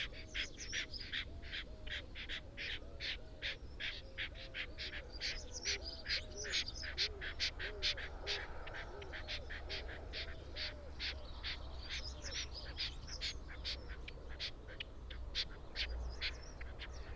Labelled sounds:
Red-legged Partridge (Alectoris rufa)
- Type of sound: call